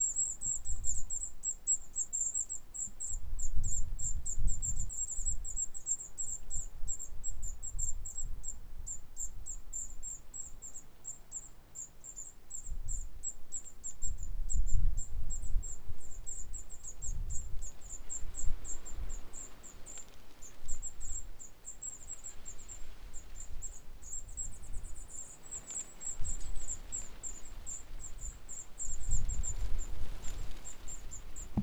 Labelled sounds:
Goldcrest (Regulus regulus)
- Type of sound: call
- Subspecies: inermis
- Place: Caldeira de Guilherme Moniz, Angra do Heroísmo, Azores, Portugal
- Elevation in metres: 480
- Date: 2022-10-27 18:26